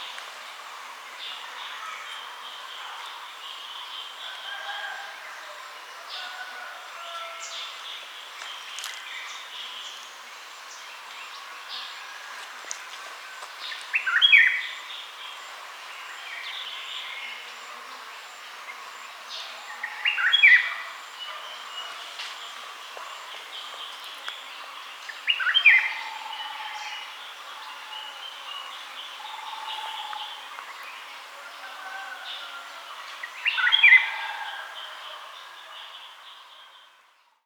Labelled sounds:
Black-crested Bulbul (Rubigula flaviventris)
- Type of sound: song